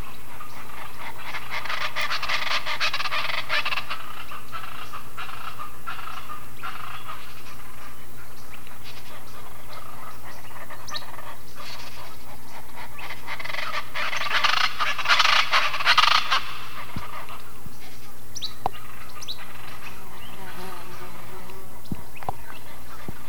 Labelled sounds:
West Mexican Chachalaca (Ortalis poliocephala)
- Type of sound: song